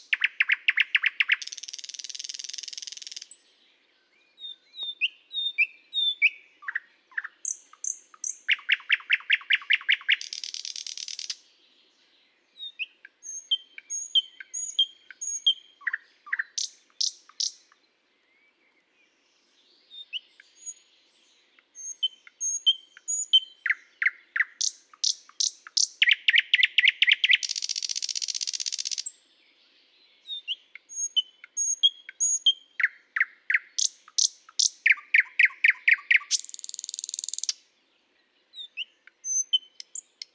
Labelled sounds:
Thrush Nightingale (Luscinia luscinia)
- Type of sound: song